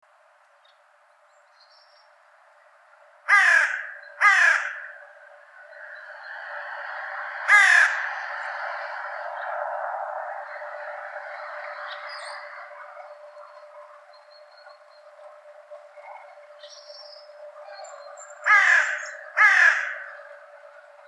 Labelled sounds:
Carrion Crow (Corvus corone)
- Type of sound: call
- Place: Bobingen / Schwettinger -in Bayern, Germany
- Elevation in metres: 516
- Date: 2020-01-04 08:00